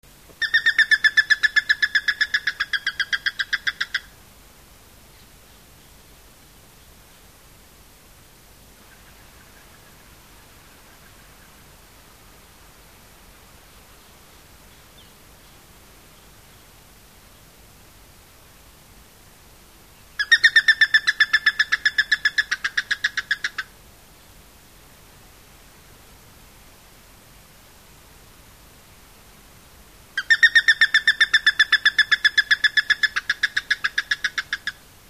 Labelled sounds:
Plumbeous Ibis (Theristicus caerulescens)
- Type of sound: call
- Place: General location in Beni Department, Bolivia
- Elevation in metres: 125
- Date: 1999-07-24
- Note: Bird called from a palm leaf. The excitement was probably due to the observer's presence